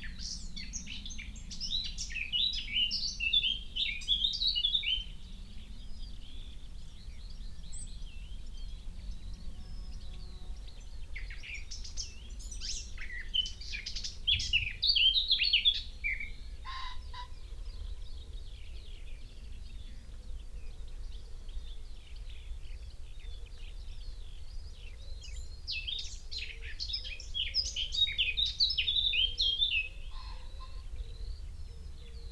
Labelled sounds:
Eurasian Blackcap (Sylvia atricapilla)
- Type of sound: song